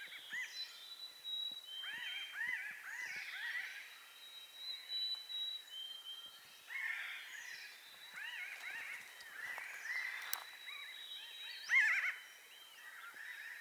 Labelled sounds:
Pinyon Jay (Gymnorhinus cyanocephalus)
- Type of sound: call